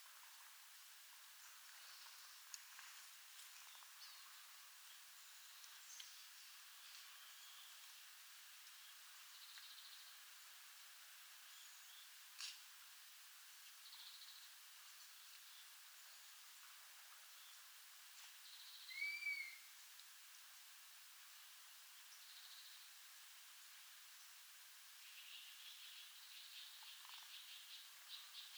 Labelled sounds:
Dusky-capped Flycatcher (Myiarchus tuberculifer)
- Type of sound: call